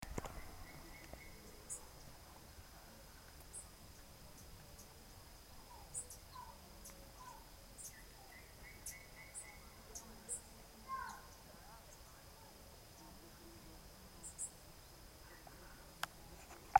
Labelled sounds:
Cuban Bullfinch (Melopyrrha nigra)
- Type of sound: call
- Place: Bermejas, E of Playa Giron, Cienfuegos, Cuba
- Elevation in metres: 4
- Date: 2010-12-10 08:10
- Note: calls from 1-2 feeding birds